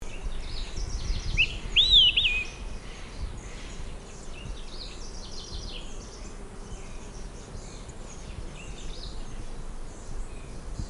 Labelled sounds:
Olive-sided Flycatcher (Contopus cooperi)
- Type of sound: song
- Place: Los Padres National Forest (near Carmel Valley), Monterey, California, United States
- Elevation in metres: 1300
- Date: 2013-06-01 07:00